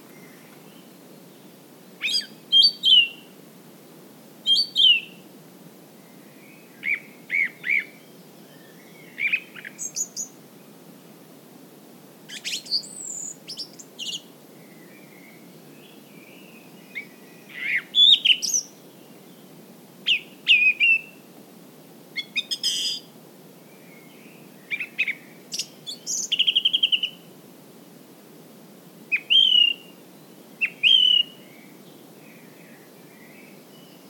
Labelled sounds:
Song Thrush (Turdus philomelos)
- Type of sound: song